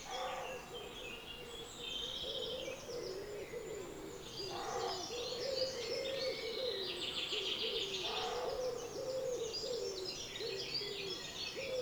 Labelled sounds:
Stock Dove (Columba oenas)
- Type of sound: song